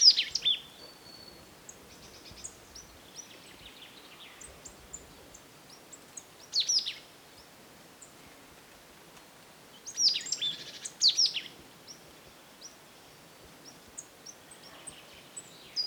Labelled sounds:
Marsh Tit (Poecile palustris)